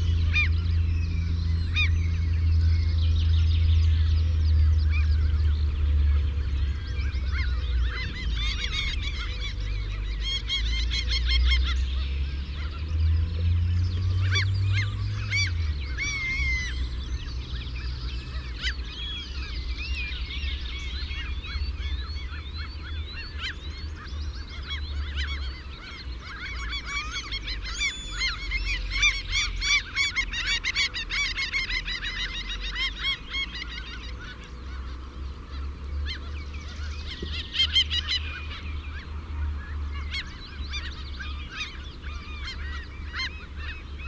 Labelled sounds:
Common Gull (Larus canus)